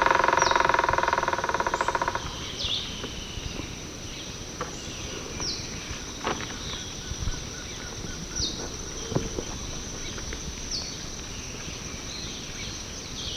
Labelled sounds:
Scarlet-backed Woodpecker (Veniliornis callonotus)